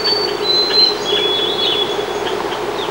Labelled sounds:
White-throated Sparrow (Zonotrichia albicollis)
- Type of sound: song
- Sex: male
- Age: adult
- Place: Hazelton, Kitimat-Stikine, British Columbia, Canada
- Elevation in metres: 300
- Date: 2017-05-22 10:00
- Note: Recording was extracted from a camera video file and normalized. Habitat: forest edge; aspen forest with hazelnut bush understory